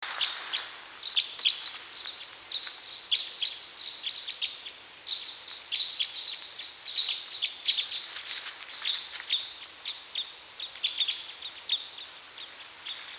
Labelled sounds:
Red Crossbill (Loxia curvirostra)
- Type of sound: call
- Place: Widzieńsko, Western Pomerania, Poland
- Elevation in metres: 20
- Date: 2018-03-06 12:00